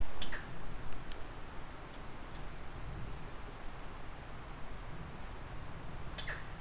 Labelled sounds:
Robust Woodpecker (Campephilus robustus)
- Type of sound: call
- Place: Sao Francisco de Paula National Forest, Brazil
- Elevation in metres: 900
- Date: 2015-06-24 16:30
- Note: Habitat: Araucaria forest Araucaria tree 22m high